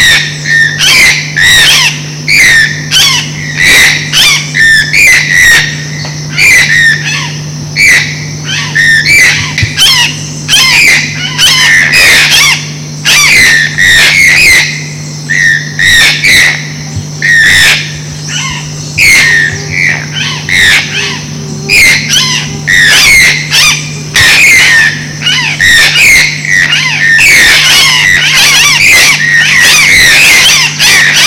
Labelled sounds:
Channel-billed Toucan (Ramphastos vitellinus)